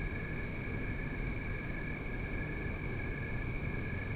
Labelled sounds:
Mourning Warbler (Geothlypis philadelphia)
- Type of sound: nocturnal flight call
- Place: Township Of Cavan Monaghan (near Millbrook), Peterborough County, Ontario, Canada
- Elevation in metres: 260
- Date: 2022-08-27 00:00